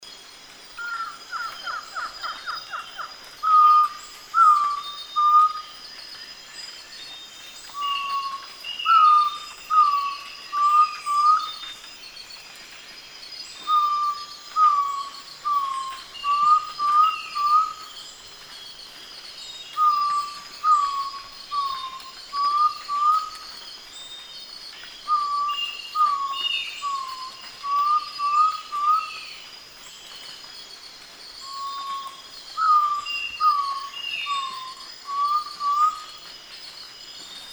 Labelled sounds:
Tawny-faced Quail (Rhynchortyx cinctus)
- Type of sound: call, song
- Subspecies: australis
- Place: Playa de Oro, Esmeraldas Province, Ecuador
- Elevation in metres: 250
- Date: 2012-02-23 6:50
- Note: Natural vocalization. Calls followed by song early in morning